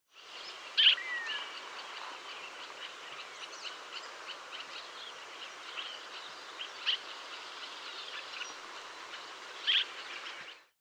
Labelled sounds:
Greater Striped Swallow (Cecropis cucullata)
- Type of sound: call
- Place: Memel area, Free State, South Africa
- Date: 2014-10-25 15:00